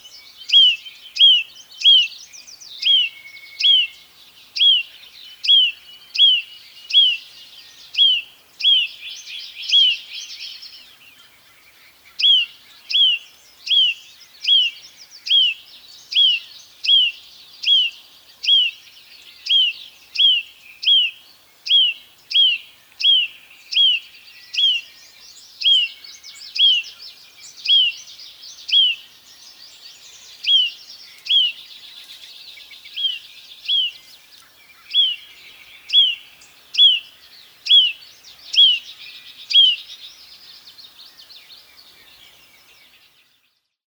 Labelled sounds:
Hutton's Vireo (Vireo huttoni)
- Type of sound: song